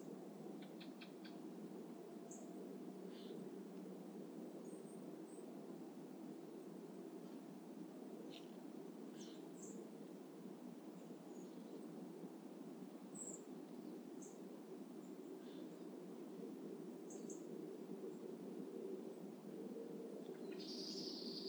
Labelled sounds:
Marsh Tit (Poecile palustris)